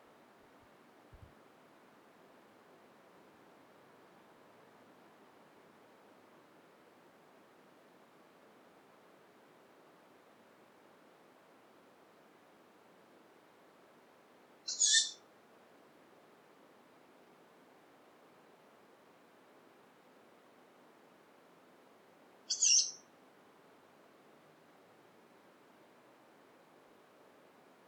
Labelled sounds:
Tawny Owl (Strix aluco)
- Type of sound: begging call